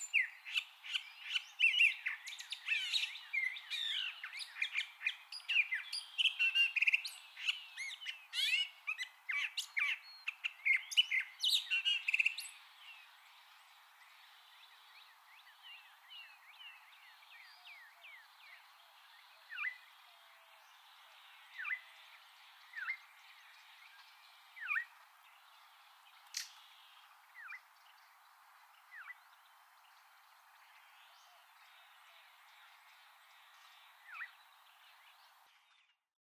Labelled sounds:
Long-billed Thrasher (Toxostoma longirostre)